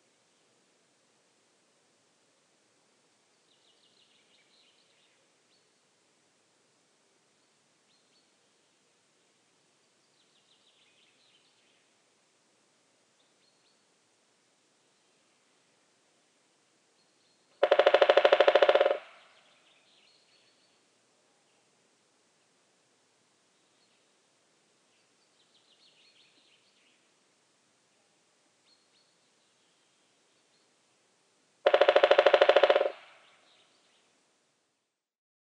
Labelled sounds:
Eurasian Three-toed Woodpecker (Picoides tridactylus)
- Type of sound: drumming